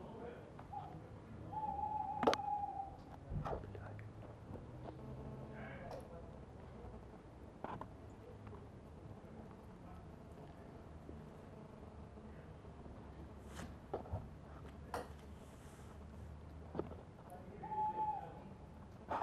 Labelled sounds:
Tawny Owl (Strix aluco)
- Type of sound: song
- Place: Lypytsi, Mykolaivs'kyi district, L'vivs'ka oblast, Ukraine
- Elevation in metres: 260
- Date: 2020-10-11 01:30
- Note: river valley